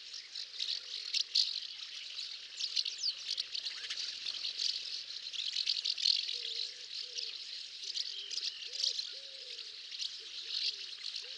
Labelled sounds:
Common House Martin (Delichon urbicum)